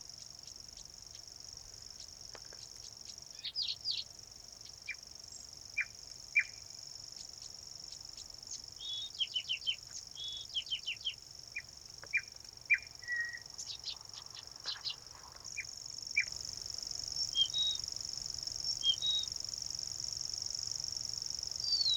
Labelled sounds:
Thrush Nightingale (Luscinia luscinia)
- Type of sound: song